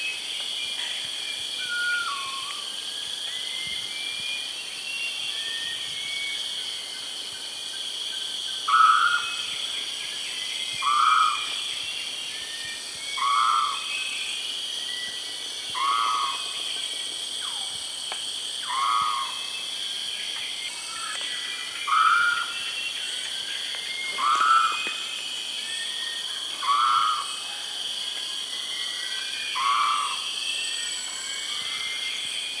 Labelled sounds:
Blyth's Frogmouth (Batrachostomus affinis)
- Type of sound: call
- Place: Jelebu District (near Simpang Pertang), Negeri Sembilan, Malaysia
- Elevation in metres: 130
- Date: 1986-02-05 06:00
- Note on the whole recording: Edge of tall, secondary forest around research station. At least two birds present. Dawn chorus of passerines in background